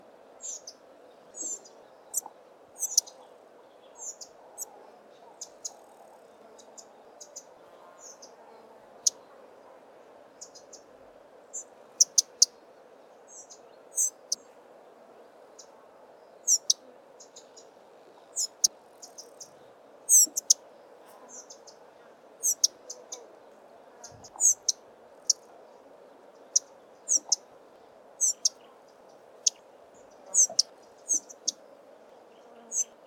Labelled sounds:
Spotted Flycatcher (Muscicapa striata)
- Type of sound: song
- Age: adult
- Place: Camdeboo Local Municipality (near Graaff-Reinet), Western District, Eastern Cape, South Africa
- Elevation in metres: 800
- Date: 2022-03-10 12:00
- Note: At least two birds singing in very thick Acacia woodland in a hot day at the end of summer, a few weeks before they migrate back to the northern hemisphere